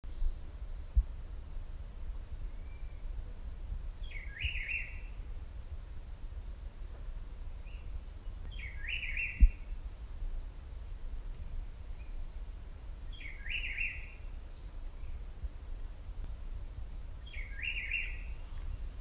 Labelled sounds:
Rufous-browed Peppershrike (Cyclarhis gujanensis)
- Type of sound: song
- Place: University of Georgia, Costa Rica
- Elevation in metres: 1100
- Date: 2017-09-07 12:30